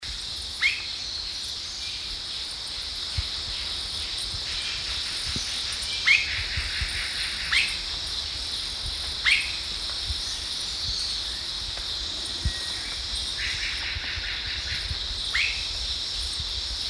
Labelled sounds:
Makira Honeyeater (Meliarchus sclateri)
- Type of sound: call
- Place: Baranaigasi Ridge, Makira, Solomon Islands
- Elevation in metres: 900
- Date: 2006-12-03 05:45
- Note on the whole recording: Not seen. Tape ref. A 280-295